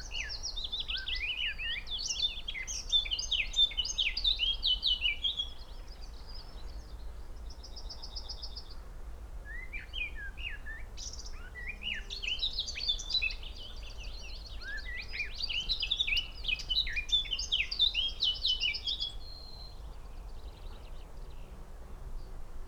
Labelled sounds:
Eurasian Blackcap (Sylvia atricapilla)
- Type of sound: song